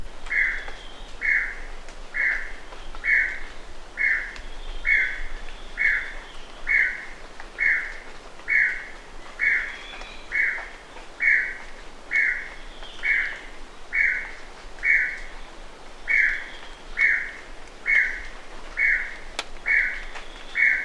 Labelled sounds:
Tawny-breasted Tinamou (Nothocercus julius)
- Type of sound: song
- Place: La Mesenia, Colombia
- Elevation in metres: 2600